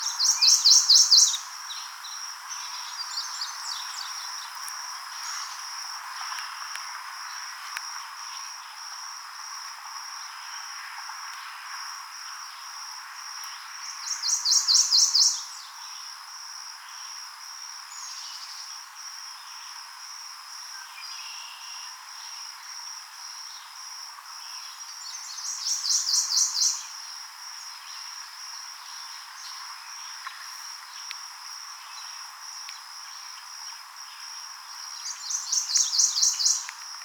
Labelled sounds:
Prothonotary Warbler (Protonotaria citrea)
- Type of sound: song
- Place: Bethany, Oklahoma County, Oklahoma, United States
- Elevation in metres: 380
- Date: 2020-06-06 08:30
- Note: Recorded with a Roland R-07 handheld with no wind protection